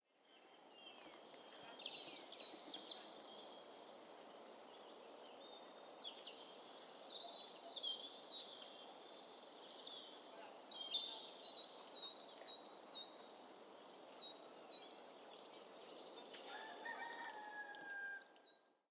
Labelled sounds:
Coal Tit (Periparus ater)
- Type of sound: song
- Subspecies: vieirae
- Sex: male
- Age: adult
- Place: Xinzo, Brión, A Coruña, Galicia, Spain
- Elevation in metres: 100
- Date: 2024-01-26 18:30
- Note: SNR 56 dB (ISO/ITU)